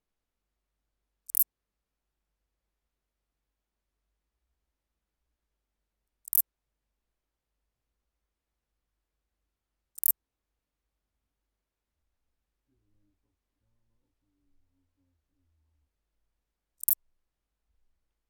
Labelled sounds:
Corsican Saddle Bush-cricket (Corsteropleurus chopardi)
- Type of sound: calling song
- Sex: male
- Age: adult
- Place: Corsica, L'Ospedale, near refuge at Cartalavone, 11VIII2006, France
- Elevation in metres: 1300
- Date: 2006-08-18 22:16
- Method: studio recording